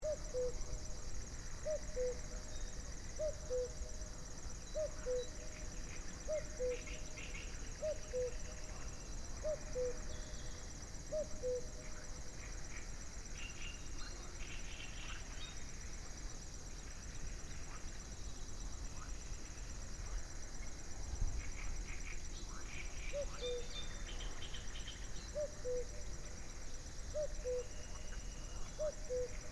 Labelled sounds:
Common Cuckoo (Cuculus canorus)
- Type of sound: song
- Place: Gmina Medyka (near Torki), przemyski, Podkarpackie Voivodeship, Poland
- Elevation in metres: 190
- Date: 2012-05-23 04:00